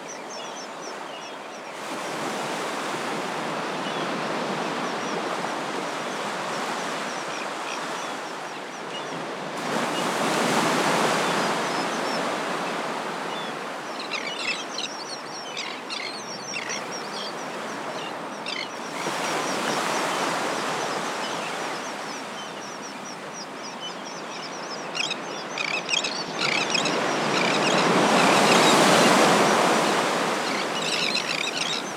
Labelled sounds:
Elegant Tern (Thalasseus elegans)
- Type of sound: call